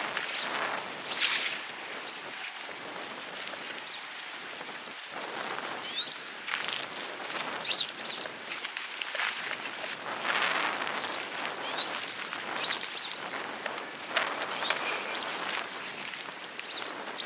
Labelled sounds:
Western Yellow Wagtail (Motacilla flava)
- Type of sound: call